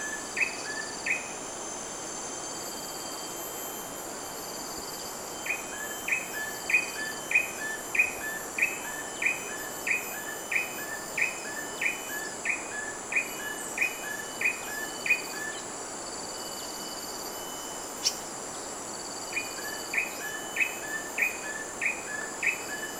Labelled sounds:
Rufous-tailed Tailorbird (Orthotomus sericeus)
- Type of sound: response to playback